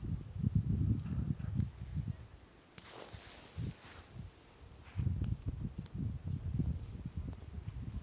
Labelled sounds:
Hawfinch (Coccothraustes coccothraustes)
- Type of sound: call
- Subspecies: coccothraustes
- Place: Katowice Voivodeship (near Katowice), Katowice, Województwo Śląskie, Poland
- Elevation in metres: 280
- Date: 2023-12-04 11:35
- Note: University campus, mixed flock of finches. About -3 degrees, 30cm snow cover, sunny